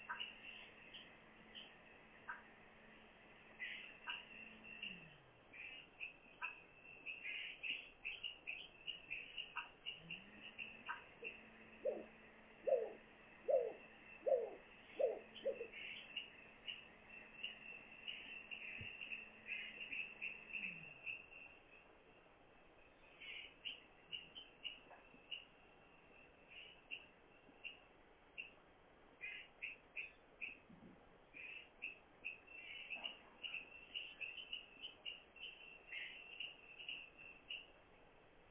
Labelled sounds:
Mottled Owl (Strix virgata)
- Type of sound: song